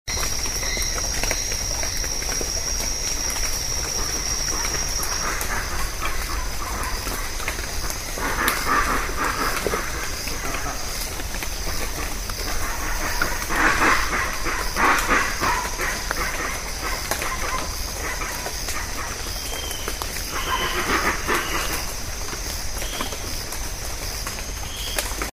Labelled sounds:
White-crested Guan (Penelope pileata)
- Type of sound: call
- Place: Santarem, PA, Brazil, Bacia 129
- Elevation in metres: 129
- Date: 2011-01-29 07:00